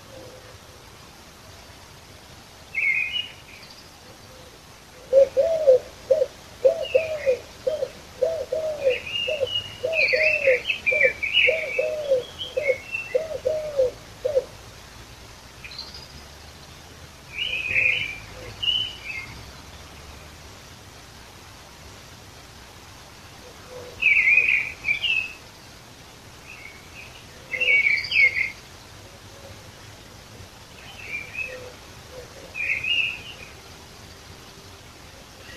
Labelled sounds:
Eurasian Collared Dove (Streptopelia decaocto)